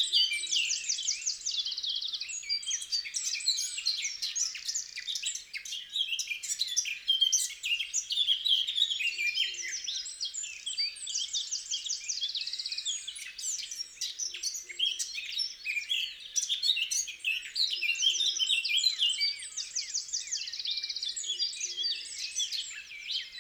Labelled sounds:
Eurasian Blackcap (Sylvia atricapilla)
- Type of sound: song